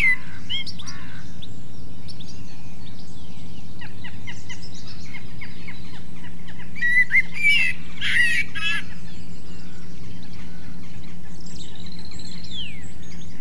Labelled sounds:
Common Blackbird (Turdus merula)
- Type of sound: song